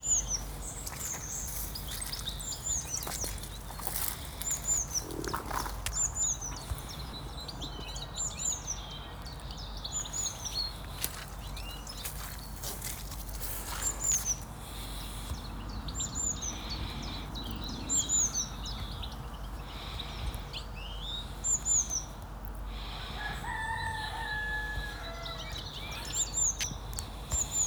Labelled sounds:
Common Chiffchaff (Phylloscopus collybita)
- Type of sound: song
- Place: Highbridge CP (near Highbridge), Somerset, England, United Kingdom
- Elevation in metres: 10
- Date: 2024-04-02 10:05